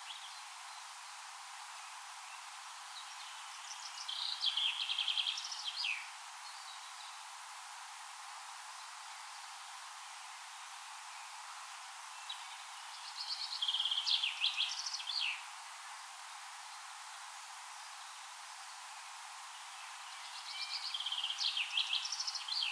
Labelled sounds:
Common Chaffinch (Fringilla coelebs)
- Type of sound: song